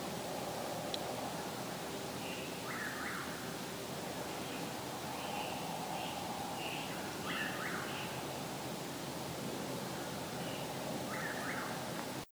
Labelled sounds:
Chuck-will's-widow (Antrostomus carolinensis)
- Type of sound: song
- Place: Gravelly Hill Rd., Salem County, New Jersey, United States
- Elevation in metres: 20
- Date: 2014-07-25 05:30
- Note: Gain-increased (otherwise un-edited) recording with iPhone 4S built-in microphone. Forested area. Two birds (second one distant, barely audible)